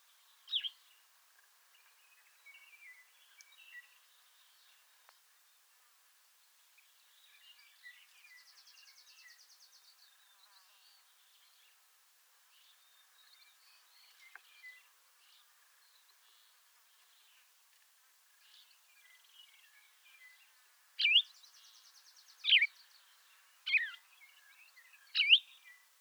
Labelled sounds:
Grey Vireo (Vireo vicinior)
- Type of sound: song